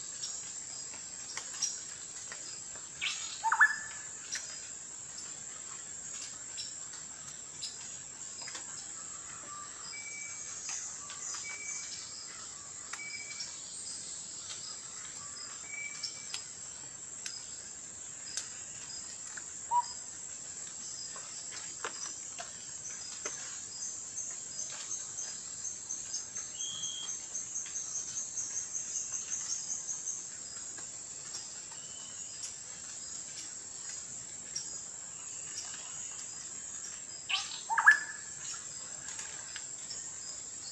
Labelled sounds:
Black-bellied Wren (Pheugopedius fasciatoventris)
- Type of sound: song